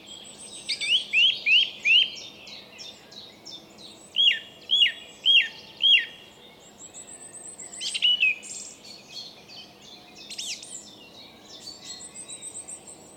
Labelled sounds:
Song Thrush (Turdus philomelos)
- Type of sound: song